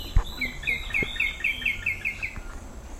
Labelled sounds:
Dusky Antbird (Cercomacroides tyrannina)
- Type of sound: call
- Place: Manacapuru, Manacapuru, Amazonas, Brazil
- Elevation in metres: 30
- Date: 2014-03-13 07:00
- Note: Note the diference between this call and the subspecie of N shore of Rio Negro